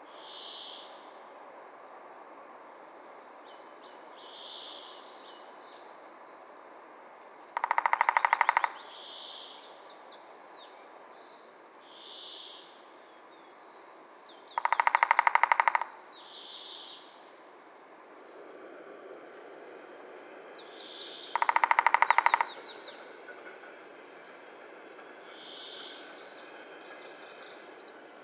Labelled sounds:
Eurasian Three-toed Woodpecker (Picoides tridactylus)
- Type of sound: drumming